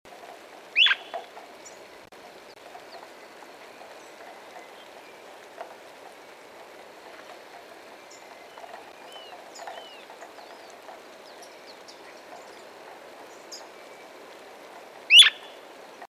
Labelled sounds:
Highland Elaenia (Elaenia obscura)
- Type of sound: ST2 call
- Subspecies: sordida
- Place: Itatiaia National Park. Agulhas Negras road, Brazil
- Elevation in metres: 2100
- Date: 2008-11-14 08:02
- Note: Brejo da Lapa. Single bird perched for some time on a small tree at the edge of a thicket in an open area. Possibly same bird as recorded in XC204835